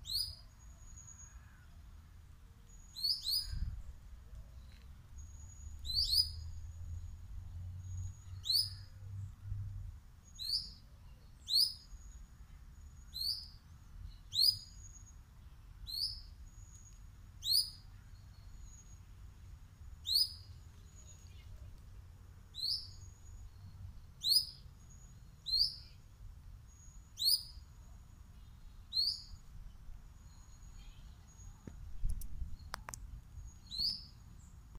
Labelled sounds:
Yellow-olive Flatbill (Tolmomyias sulphurescens)
- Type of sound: song